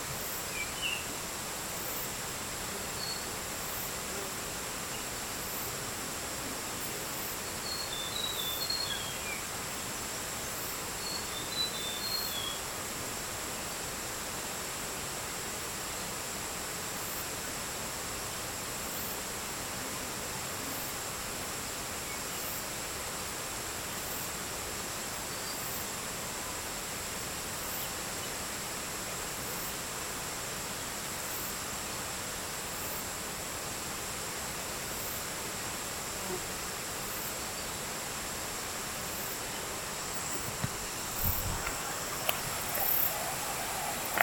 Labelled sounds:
Brown Fulvetta (Alcippe brunneicauda)
- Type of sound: song